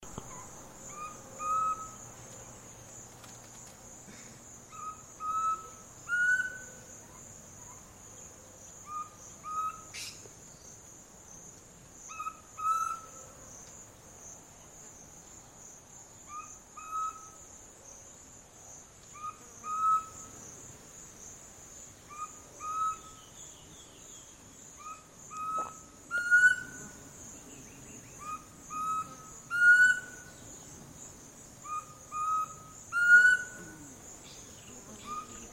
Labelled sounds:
Black Cuckoo (Cuculus clamosus)
- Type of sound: song
- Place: Xanadu Farm, Lusaka, Zambia
- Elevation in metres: 1300
- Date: 2013-01-04 13:30
- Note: Same individual Black Cuckoo as in XC120186. Again chased bya White-browed Robin Chat call of robin Chat clear). As the black Cuckoo watched the Robin chat it's call changed to 2 syllables only, as if wary and needing to be ready to flee